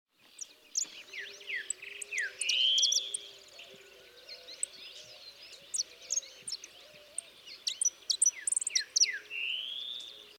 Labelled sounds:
Saffron Finch (Sicalis flaveola)
- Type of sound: song
- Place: Miramar east side, Córdoba, Argentina
- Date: 2013-10-27 11:00